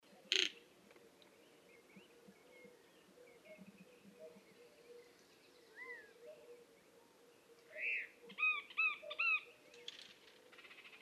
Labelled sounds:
Greater Roadrunner (Geococcyx californianus)
- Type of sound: bill rattle
- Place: Rodeo, Hidalgo County, New Mexico, United States
- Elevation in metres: 1200
- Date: 2015-05-30 06:15
- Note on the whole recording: The first recording of Bird No 1; there are two more recordings involving Bird No 1 and then Bird No 2; thrumming from 1-3m up on perches, while preening almost the entire time, although it has moved a little from one preening spot to another